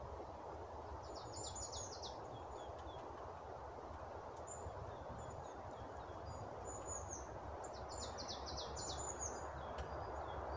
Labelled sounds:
Marsh Tit (Poecile palustris)
- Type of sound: song
- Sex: male
- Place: Kupina, Velika Kopanica, Općina Oprisavci, Brod-Posavina County, Croatia
- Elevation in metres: 90
- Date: 2022-02-04 11:30